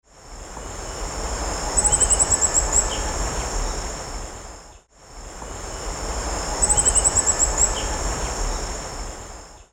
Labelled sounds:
Olivaceous Piculet (Picumnus olivaceus)
- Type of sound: song
- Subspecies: harterti
- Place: Esmeraldas: Playa de Oro, village and vicinity, Río Santiago, Ecuador
- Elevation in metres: 60